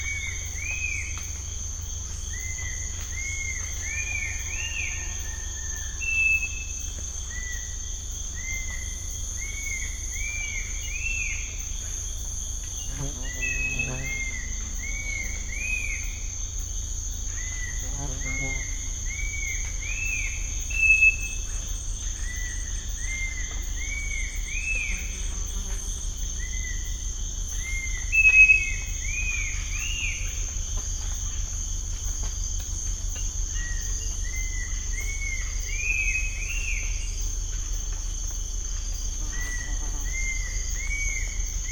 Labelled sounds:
Southern Nightingale-Wren (Microcerculus marginatus)
- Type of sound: song